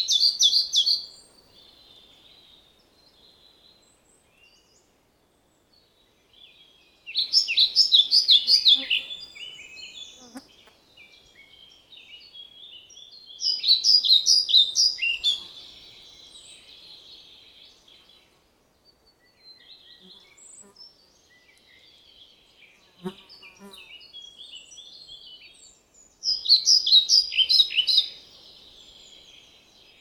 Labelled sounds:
European Pied Flycatcher (Ficedula hypoleuca)
- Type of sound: song